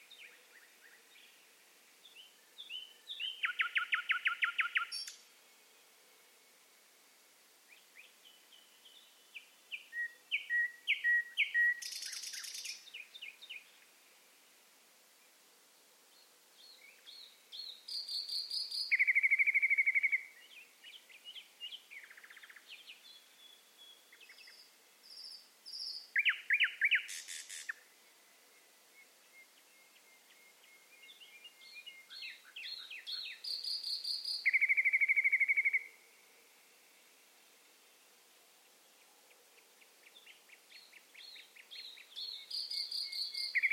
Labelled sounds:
Common Nightingale (Luscinia megarhynchos)
- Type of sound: song